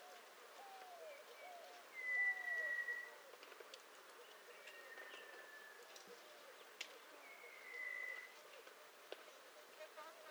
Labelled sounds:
Montezuma Quail (Cyrtonyx montezumae)
- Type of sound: duet